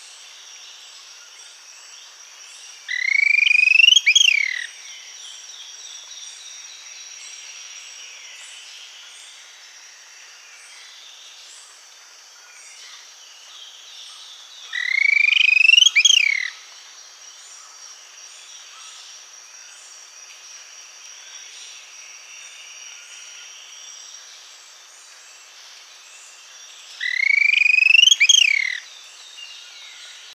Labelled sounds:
White-crested Spadebill (Platyrinchus platyrhynchos)
- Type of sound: song